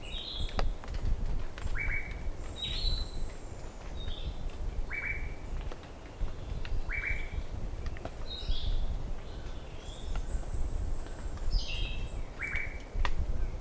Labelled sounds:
Schwartz's Antthrush (Chamaeza turdina)
- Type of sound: call